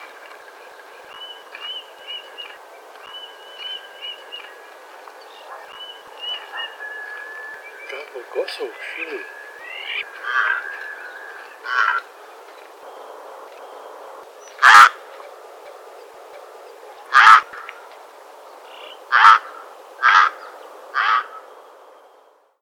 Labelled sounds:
Pied Crow (Corvus albus)
- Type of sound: call, flight call
- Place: City of Matlosana (near Klerksdorp), Southern DC, North West, South Africa
- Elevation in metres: 1300
- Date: 2020-05-23 07:30
- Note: Wind and motor vehicle noise reduced